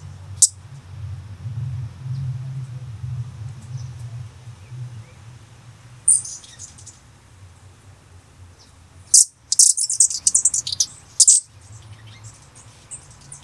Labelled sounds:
Sparkling Violetear (Colibri coruscans)
- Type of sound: song